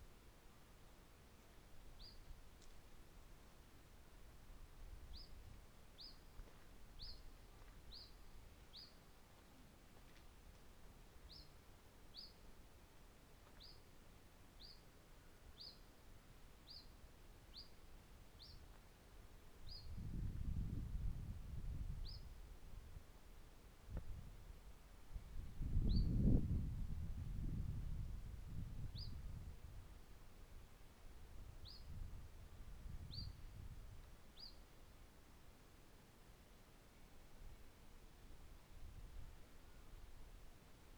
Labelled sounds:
Common Chiffchaff (Phylloscopus collybita)
- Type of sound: call